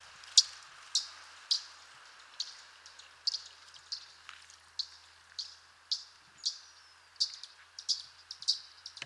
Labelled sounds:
Louisiana Waterthrush (Parkesia motacilla)
- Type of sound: call
- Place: Santa Catarina Ixtepeji, Oaxaca, Mexico
- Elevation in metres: 3000
- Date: 2022-01-10 07:00